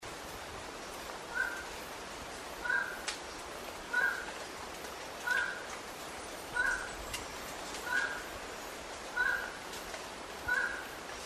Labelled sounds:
Highland Tinamou (Nothocercus bonapartei)
- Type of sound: song
- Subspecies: plumbeiceps
- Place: Sector El Zarza, Cordillera del Cóndor (Zamora Chinchipe), Ecuador
- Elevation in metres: 1500
- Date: 2012-11-01 10:00
- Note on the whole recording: Paper REO